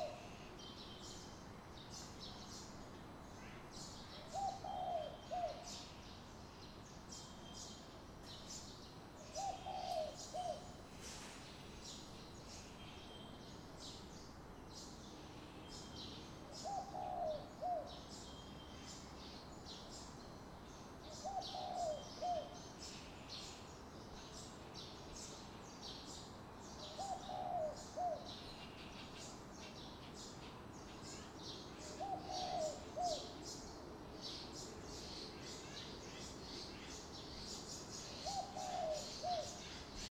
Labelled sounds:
Spotted Dove (Spilopelia chinensis)